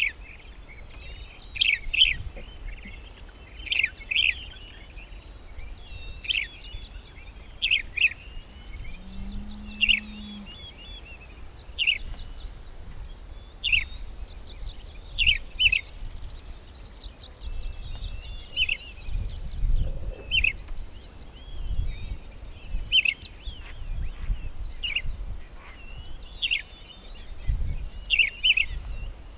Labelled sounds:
Eastern Clapper Lark (Mirafra fasciolata)
- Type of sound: call